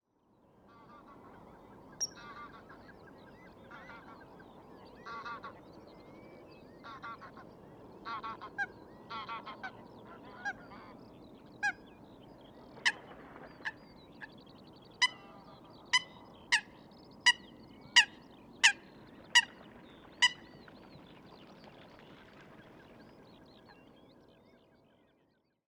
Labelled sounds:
Eurasian Coot (Fulica atra)
- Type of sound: call
- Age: adult
- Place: Angarnsjöängen, Vallentuna Municipality, Stockholms län, Sweden
- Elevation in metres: 10
- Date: 2023-04-29 07:30